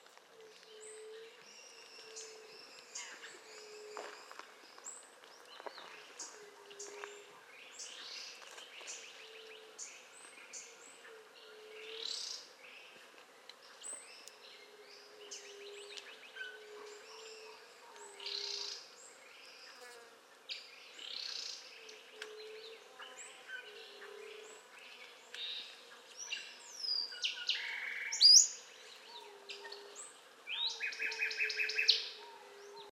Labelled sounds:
Pacific-slope Flycatcher (Empidonax difficilis)
- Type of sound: call